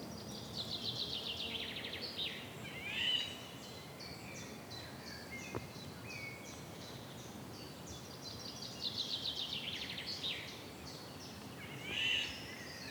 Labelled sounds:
Eurasian Golden Oriole (Oriolus oriolus)
- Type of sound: call